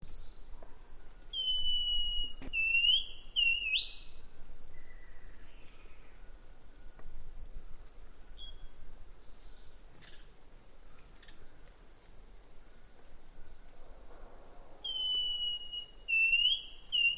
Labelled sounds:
Brown-winged Schiffornis (Schiffornis turdina)
- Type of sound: song
- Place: Cristalino Jungle Lodge, MT, Brazil
- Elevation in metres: 260
- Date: 2011-09-12 16:35
- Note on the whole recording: Typical, natural song. Terra firme forest